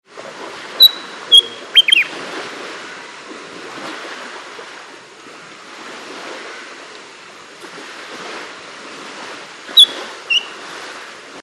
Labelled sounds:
Willie Wagtail (Rhipidura leucophrys)
- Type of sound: song
- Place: Batanta Island, Papua Barat, Indonesia
- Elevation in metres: 1
- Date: 2009-07-24